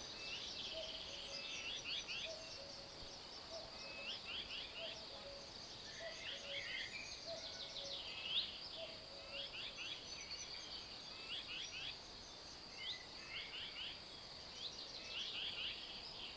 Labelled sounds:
Common Whitethroat (Curruca communis)